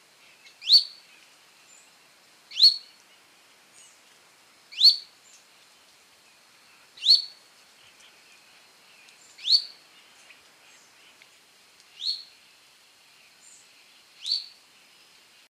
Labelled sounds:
Yellow-olive Flatbill (Tolmomyias sulphurescens)
- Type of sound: call